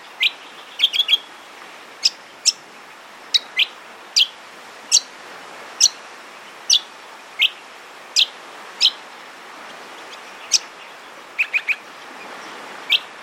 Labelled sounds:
Brown Honeyeater (Lichmera indistincta)